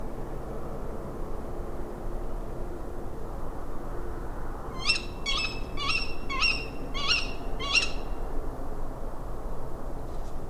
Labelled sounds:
Tawny Owl (Strix aluco)
- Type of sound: call
- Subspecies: sylvatica
- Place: Great Britain (near Shirley), West Midlands, England, United Kingdom
- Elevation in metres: 130
- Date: 2022-04-03 03:00
- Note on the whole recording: No modifications of this recording made. It was made during a nocmig recording session in a suburban garden. I believe they relate to the 'distance calls' of a male Tawny Owl, the UK subspecies of which is sylvatica